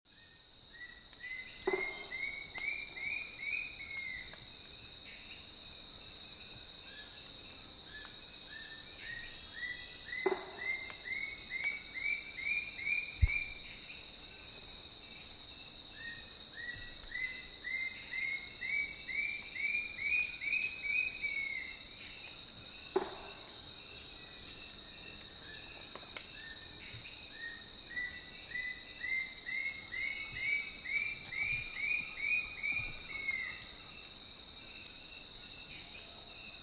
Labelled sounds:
Citron-bellied Attila (Attila citriniventris)